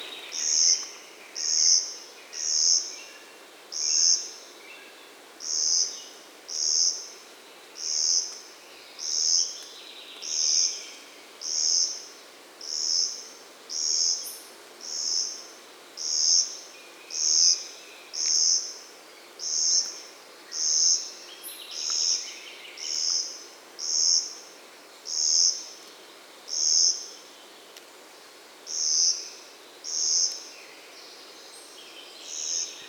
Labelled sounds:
Baikal Bush Warbler (Locustella davidi)
- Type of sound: song
- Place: Road to Teplie Ozera, Irkutsk Oblast, Russian Federation
- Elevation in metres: 480
- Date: 2019-06-20 05:00